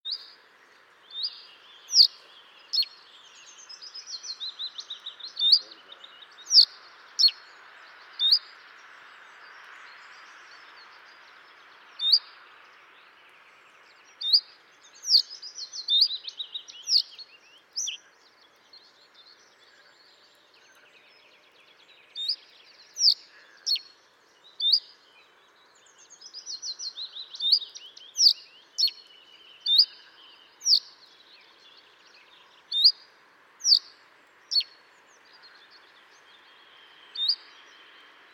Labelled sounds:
Common Reed Bunting (Emberiza schoeniclus)
- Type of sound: song
- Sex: male
- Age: adult
- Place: Geel, Antwerpen, Vlaanderen, Belgium
- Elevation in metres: 10
- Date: 2020-05-07 08:20